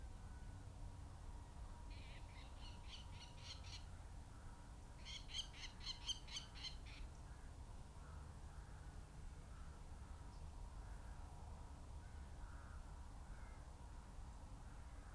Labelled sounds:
Peregrine Falcon (Falco peregrinus)
- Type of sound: call, flight call
- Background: Rook (Corvus frugilegus)
- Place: Ryedale District (near Helperthorpe), North Yorkshire, England, United Kingdom
- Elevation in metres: 90
- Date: 2016-12-18 08:10
- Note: Peregrine calls ... not filtered ... open lavalier mics in hedge row ... background noise